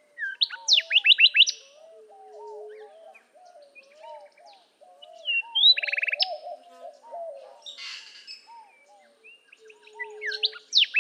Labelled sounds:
Sinaloa Wren (Thryophilus sinaloa)
- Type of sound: song